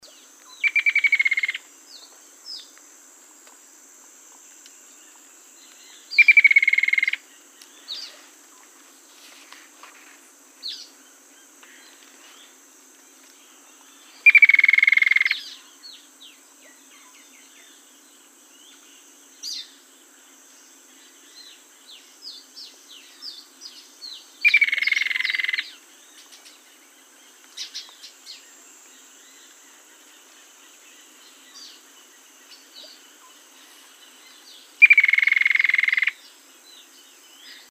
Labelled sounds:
Black-and-white Antbird (Myrmochanes hemileucus)
- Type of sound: song
- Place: River Island opposite Iquitos, Loreto, Peru
- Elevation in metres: 100
- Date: 2009-12-30 10:00